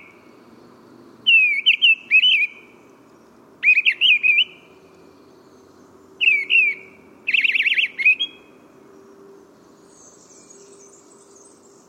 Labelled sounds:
Mistle Thrush (Turdus viscivorus)
- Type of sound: song